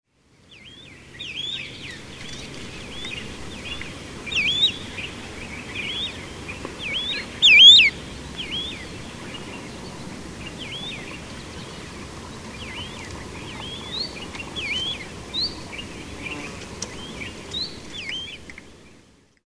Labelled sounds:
Tristram's Starling (Onychognathus tristramii)
- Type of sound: call
- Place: Ayn Hamran, Dhofar, Oman
- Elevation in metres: 90
- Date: 2014-01-07 05:40
- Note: Birds flying out from their night time roosts in the mountains towards the sea in the morning, calling. Birds flying at considerable height (hard to judge). Recording Equipment: Telinga Pro 7 Stereo Dat Mic, Sounddevices 702